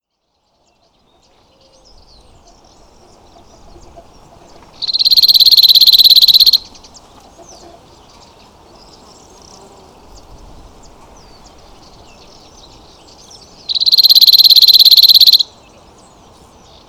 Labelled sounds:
Cirl Bunting (Emberiza cirlus)
- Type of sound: song
- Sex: male
- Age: adult
- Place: Craco, Province of Matera, Basilicata, Italy
- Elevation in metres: 300
- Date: 2022-05-15 14:11